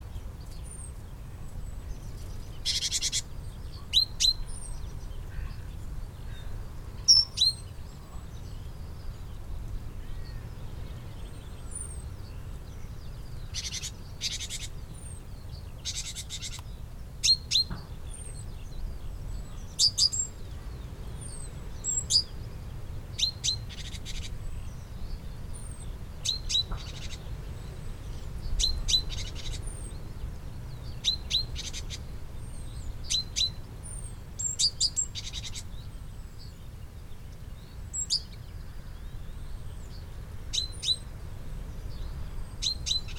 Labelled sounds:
Great Tit (Parus major)
- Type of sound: call
- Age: adult
- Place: Ryedale District, (near Helperthorpe), North Yorkshire, England, United Kingdom
- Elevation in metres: 80
- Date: 2020-03-15 08:48
- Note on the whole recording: Great tit call ... Brady lavalier mics to Brady pre-amp to LS 14 ... not filtered ... background noise ... lav mics clipped to fishing rod rest ... blustery ... bubblebee wind bubbles ... taken from extended recording